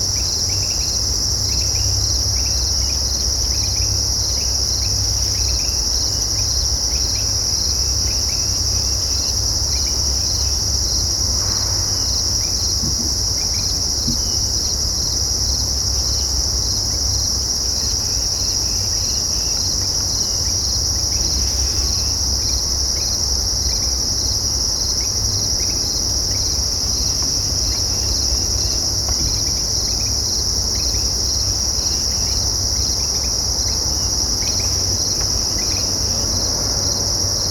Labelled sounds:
Carolina Wren (Thryothorus ludovicianus)
- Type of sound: call